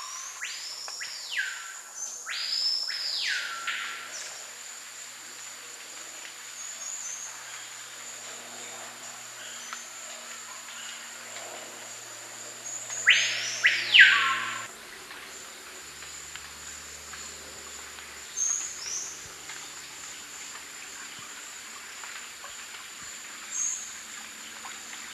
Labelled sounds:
Hook-billed Hermit (Glaucis dohrnii)